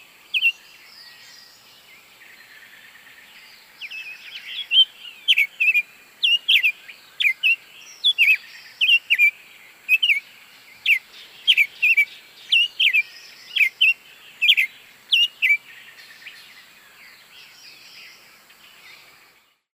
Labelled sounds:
Summer Tanager (Piranga rubra)
- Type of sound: song